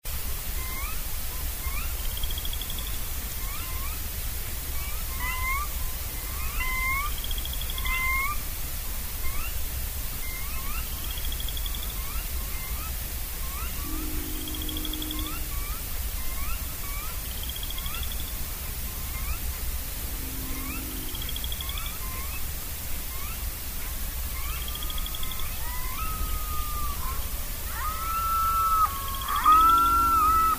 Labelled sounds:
Sora (Porzana carolina)
- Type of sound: call, song
- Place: Sasman No. 336 (near Margo), Division No. 10, Saskatchewan, Canada
- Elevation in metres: 550
- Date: 2013-05-22 00:00
- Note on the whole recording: Uploaded by Ian Cruickshank. Coyotes in background